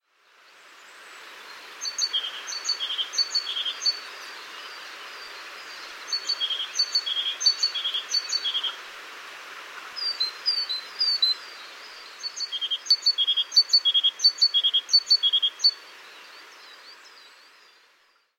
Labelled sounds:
Great Tit (Parus major)
- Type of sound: song
- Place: Vence (Corenc), France
- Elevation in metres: 750
- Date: 2010-04-24
- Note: noise of torrent behind my garden